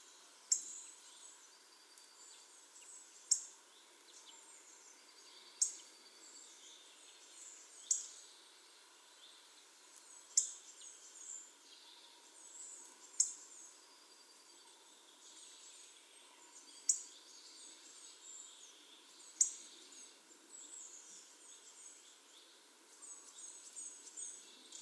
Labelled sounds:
Hawfinch (Coccothraustes coccothraustes)
- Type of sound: call
- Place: Hermeray, Yvelines, Île-de-France, France
- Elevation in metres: 160
- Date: 2021-04-06 09:00